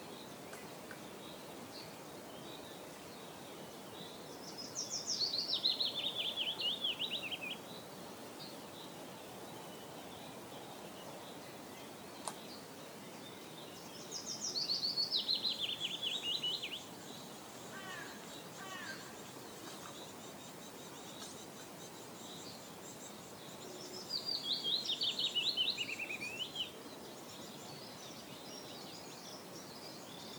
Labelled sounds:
Willow Warbler (Phylloscopus trochilus)
- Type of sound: song